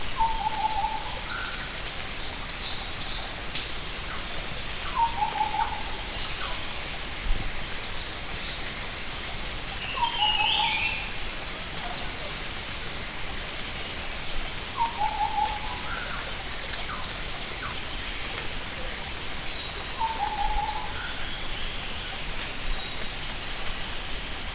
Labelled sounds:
Indian Scimitar Babbler (Pomatorhinus horsfieldii)
- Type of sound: call
- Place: Kakkadampoyil, Malappuram, Kerala, India
- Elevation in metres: 650
- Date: 2015-12-13 08:19